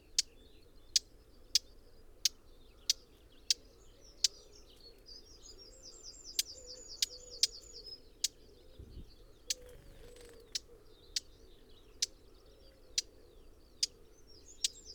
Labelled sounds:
Lesser Whitethroat (Curruca curruca)
- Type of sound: call